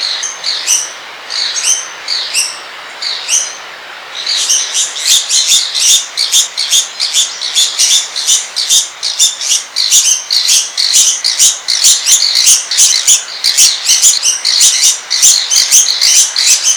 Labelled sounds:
Crested Ant Tanager (Habia cristata)
- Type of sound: call